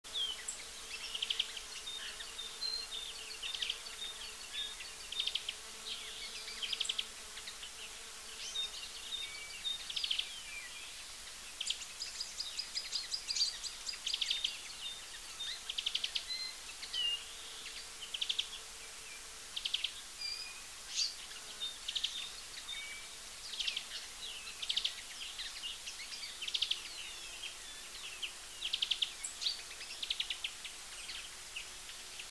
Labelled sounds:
European Greenfinch (Chloris chloris)
- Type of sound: call
- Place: arroyo algarbe, hinojos, huelva, andalucía, Spain
- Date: 2016-01-26
- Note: Songscape de verderón. Grabado en un arroyo bordeado de zarzas y algunos álamos que actúa de linde entre un trigal y un olivar